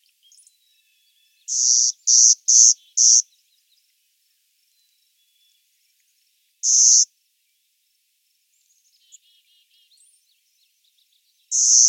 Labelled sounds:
Clay-colored Sparrow (Spizella pallida)
- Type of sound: song
- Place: Rome (appox location), Adams County, Wisconsin, United States
- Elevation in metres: 300
- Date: 2016-06-18 07:30